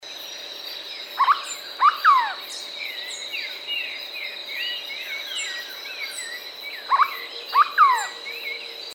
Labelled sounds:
Hooded Berryeater (Carpornis cucullata)
- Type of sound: song
- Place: Estrada da Graciosa, Paraná state, Brazil
- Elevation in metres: 850
- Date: 2001-11-18 06:06